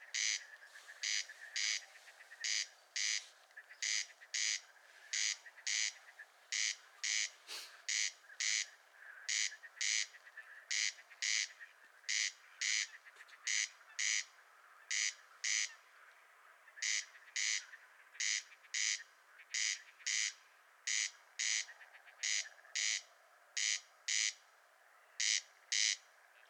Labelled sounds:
Corn Crake (Crex crex)
- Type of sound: song